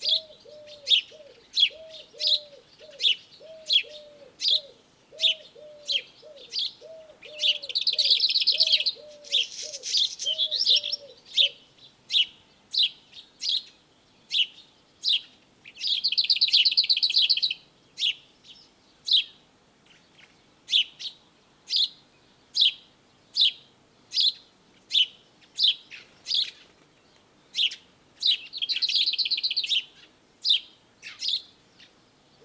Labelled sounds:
House Sparrow (Passer domesticus)
- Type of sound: call